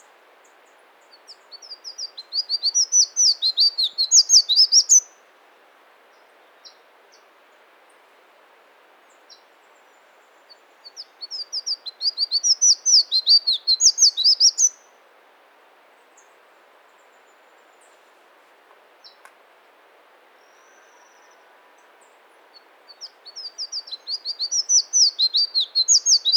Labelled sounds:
Golden-fronted Whitestart (Myioborus ornatus)
- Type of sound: song
- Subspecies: chrysops
- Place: El Silencio-El Rancho, Cañón del Combeima, Ibagué, Tolima, Colombia
- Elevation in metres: 3000
- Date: 2020-07-19 07:00